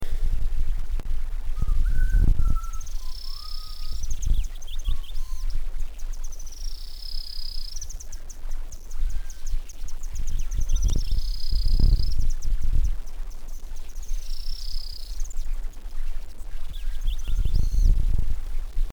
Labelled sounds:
Cream-winged Cinclodes (Cinclodes albiventris)
- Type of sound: song
- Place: Puqlio, Ayacucho, Peru
- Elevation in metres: 3400
- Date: 2005-01-02 9:00